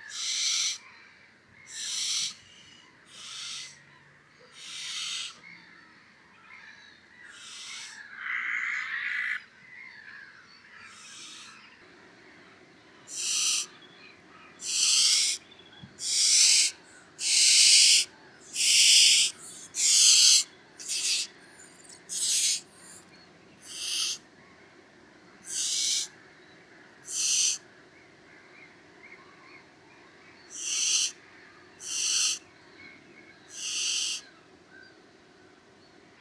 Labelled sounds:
Western Barn Owl (Tyto alba)